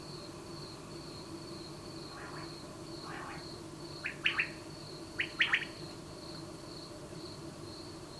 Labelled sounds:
Common Quail (Coturnix coturnix)
- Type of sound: flight call, nocturnal flight call
- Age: adult
- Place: Coudray, Mayenne, Pays de la Loire, France
- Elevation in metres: 70
- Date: 2021-06-03 01:00